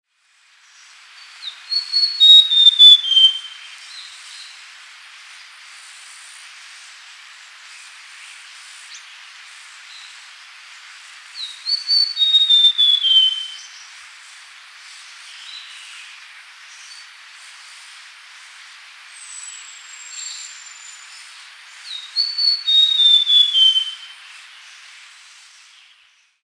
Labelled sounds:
Brown Fulvetta (Alcippe brunneicauda)
- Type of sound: song
- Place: Bala, Thailand
- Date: 2003-07-24